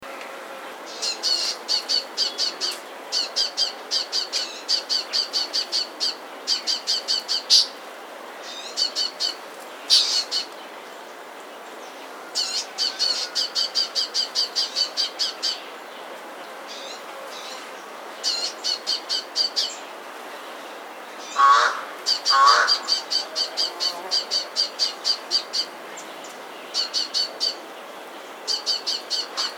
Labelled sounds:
Variable Sunbird (Cinnyris venustus)
- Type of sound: call
- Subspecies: falkensteini
- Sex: female
- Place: Lilongwe, Central Region, Area 3, Malawi
- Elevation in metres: 1100
- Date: 2015-11-25 08:10